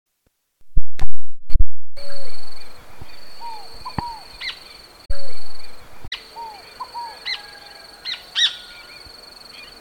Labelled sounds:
Scaled Dove (Columbina squammata)
- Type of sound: call
- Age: adult
- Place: Foz do Iguaçu, Foz do Iguaçu, Paraná, Brazil
- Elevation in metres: 200
- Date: 2020-05-24 09:34